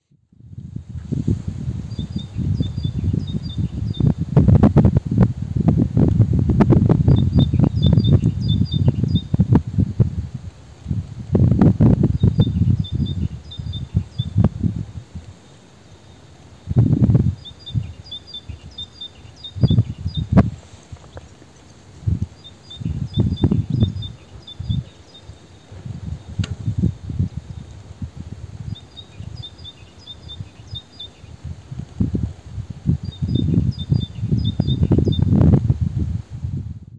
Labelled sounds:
Great Tit (Parus major)
- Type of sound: song
- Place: Metropolitana de Huelva (near Moguer), Huelva, Andalucía, Spain
- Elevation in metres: 40
- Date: 2020-02-20 16:36
- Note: Grabado en casco urbano de pueblo arbolado.Grabación amplificada